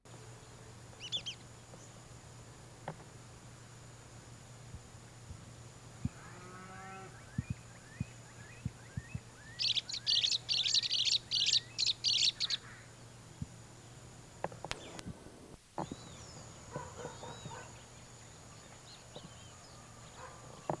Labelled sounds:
Social Flycatcher (Myiozetetes similis)
- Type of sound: song
- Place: Meta, Cabuyaro, Colombia
- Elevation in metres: 488
- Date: 1994-11-10